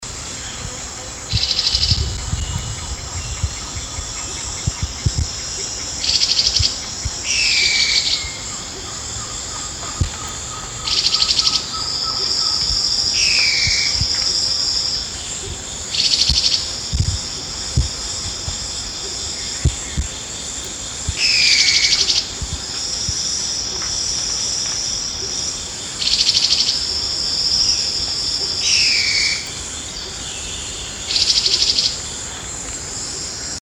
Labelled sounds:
Rufous-bellied Euphonia (Euphonia rufiventris)
- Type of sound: call
- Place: Orellana: 'Maxus' road km 37 (27 km SSE Pompeya), Ecuador
- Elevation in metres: 250
- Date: 1994-11-01